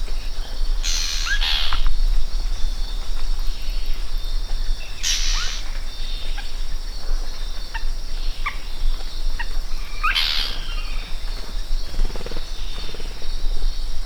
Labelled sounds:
Blackish Antbird (Cercomacroides nigrescens)
- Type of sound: call, song
- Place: Wild Sumaco Lodge, Cantón Archidona, Napo, Ecuador
- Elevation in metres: 1500
- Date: 2024-03-07 06:27